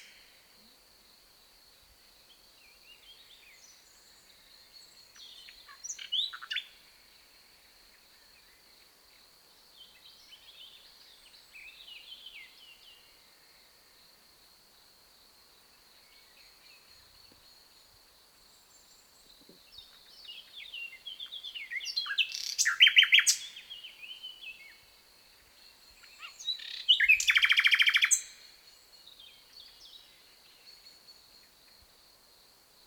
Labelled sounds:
Common Nightingale (Luscinia megarhynchos)
- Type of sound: song